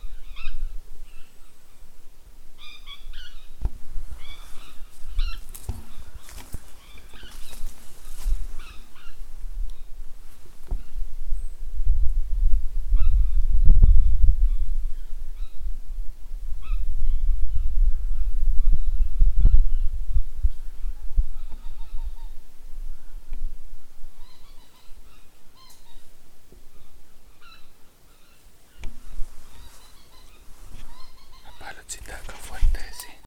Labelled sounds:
Fuertes's Parrot (Hapalopsittaca fuertesi)